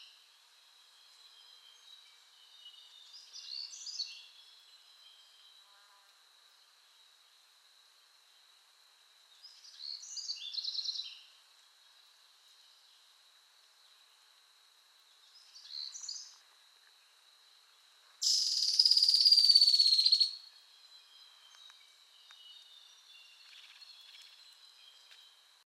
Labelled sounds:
White-striped Woodcreeper (Lepidocolaptes leucogaster)
- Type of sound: song